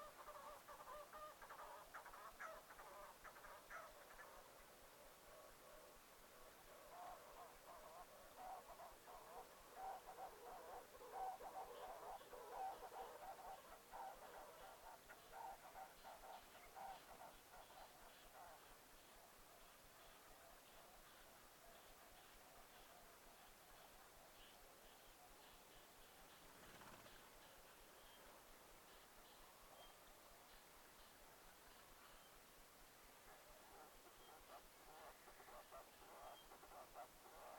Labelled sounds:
Slender-billed Prion (Pachyptila belcheri)
- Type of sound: song